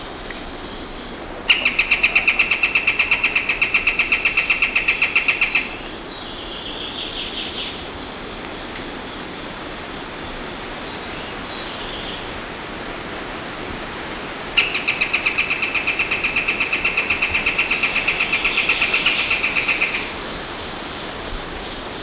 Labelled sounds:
Ringed Kingfisher (Megaceryle torquata)
- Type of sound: song
- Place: Noel Kempff Mercado National Park, La Laja, Bolivia
- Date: 2002-11-24 10:12
- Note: Perch height 10 m. Distance to mike: 25 m. Habitat: , Stream side. Ref: NKM11A120